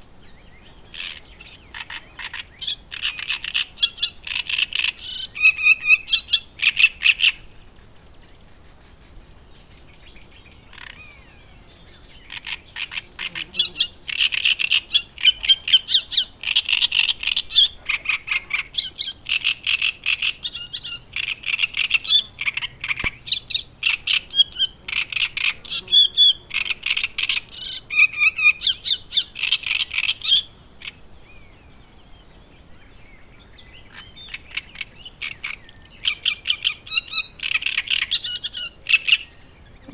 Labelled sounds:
Great Reed Warbler (Acrocephalus arundinaceus)
- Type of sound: song